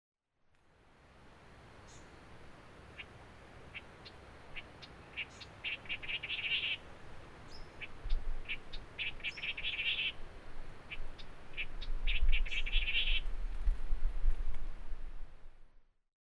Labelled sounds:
Banded Wattle-eye (Platysteira laticincta)
- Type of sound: song
- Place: Babanki, Mezam, Northwest, Cameroon
- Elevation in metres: 2100
- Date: 2016-12-07 08:30